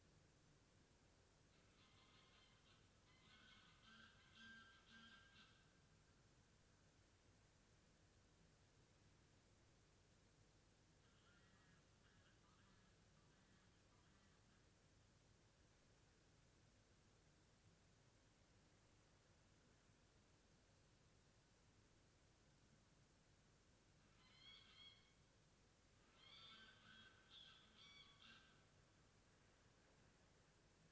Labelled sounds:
Greylag Goose (Anser anser)
- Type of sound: call
- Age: adult
- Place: Kinloch, Isle of Rum, Scotland, United Kingdom
- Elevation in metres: 10
- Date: 2021-03-19 23:09
- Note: Calls from roosting birds